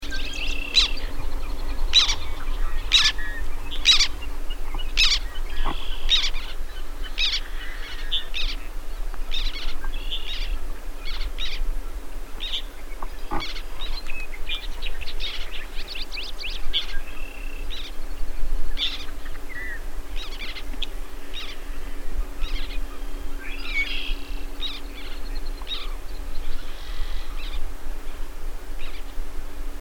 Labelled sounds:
Black Tern (Chlidonias niger)
- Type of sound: call
- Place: 3 km south of Fishing Lake, SK, Canada
- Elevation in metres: 3
- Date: 2013-06-04 18:55